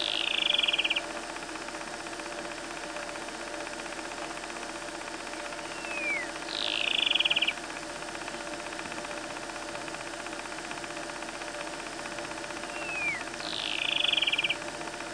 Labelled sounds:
African Rock Pipit (Anthus crenatus)